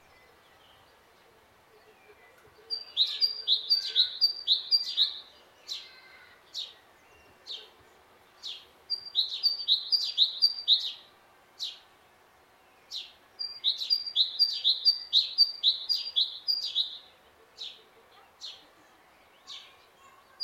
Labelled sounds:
Great Tit (Parus major)
- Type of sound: song
- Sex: male
- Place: Poitiers, Vienne, Nouvelle-Aquitaine, France
- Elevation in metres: 100
- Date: 2020-03-19 18:00